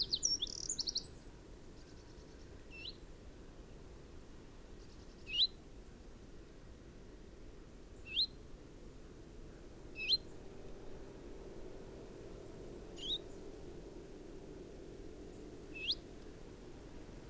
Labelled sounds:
Willow Warbler (Phylloscopus trochilus)
- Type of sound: call
- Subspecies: trochilus
- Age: adult
- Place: Ryedale District, (near Helperthorpe), North Yorkshire, England, United Kingdom
- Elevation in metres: 90
- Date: 2020-07-25 07:03
- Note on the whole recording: Willow warbler call ... dpa 4060s in parabolic to MIxPre 3 ... not edited ... background noise